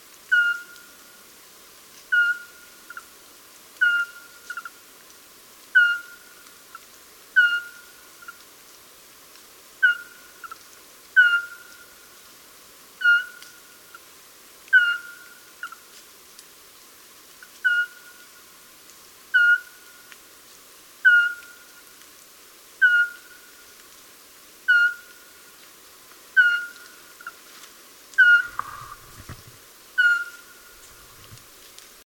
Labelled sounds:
Eurasian Pygmy Owl (Glaucidium passerinum)
- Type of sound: song